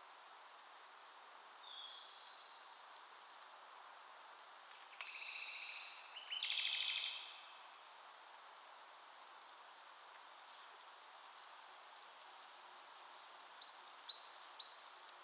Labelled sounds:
Radde's Warbler (Phylloscopus schwarzi)
- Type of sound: song